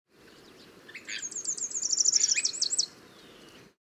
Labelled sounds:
Tropical Parula (Setophaga pitiayumi)
- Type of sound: song
- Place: Taco Pozo, Chaco, Argentina
- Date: 2013-10-22 09:00